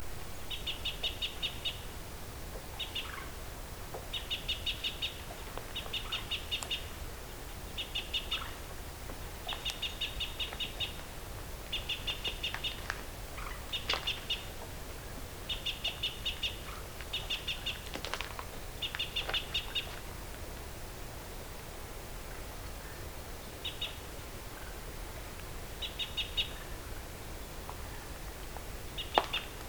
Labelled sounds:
Hispaniolan Crossbill (Loxia megaplaga)
- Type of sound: flight call
- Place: Zapoten, Dominican Republic
- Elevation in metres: 2000
- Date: 2013-11-02 11:19
- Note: Hispaniolan Crossbill heard high in pinus occidentalis in response to playback. Seen and photographed. Modifications to the file: cropped and amplified by a factor of two. Equipment: Olympus LS-10 equipped with a Sennheiser MKE-400 short shotgun microphone